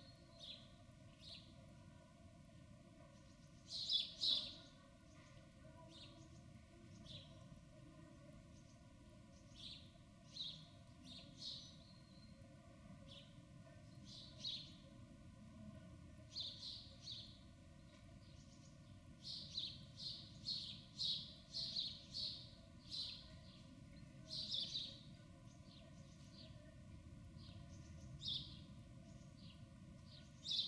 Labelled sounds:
House Sparrow (Passer domesticus)